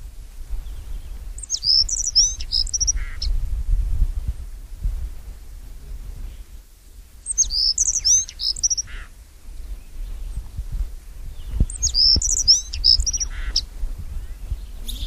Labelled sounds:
Kozlov's Accentor (Prunella koslowi)
- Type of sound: song